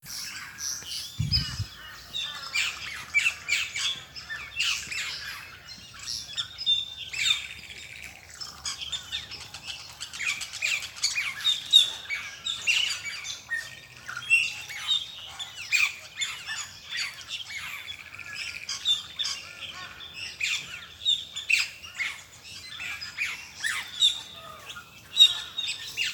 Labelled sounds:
Australasian Figbird (Sphecotheres vieilloti)
- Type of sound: song
- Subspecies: vieilloti
- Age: adult
- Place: Aspley, Brisbane City, Queensland, Australia
- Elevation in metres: 30
- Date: 2020-08-05 11:21
- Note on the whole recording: flock of birds feeding in figtrees